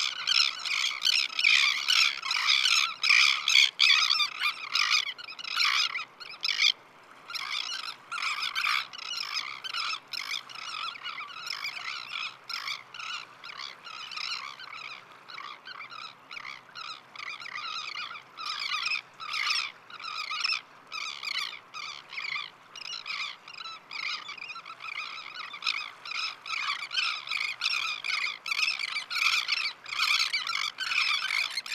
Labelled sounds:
Elegant Tern (Thalasseus elegans)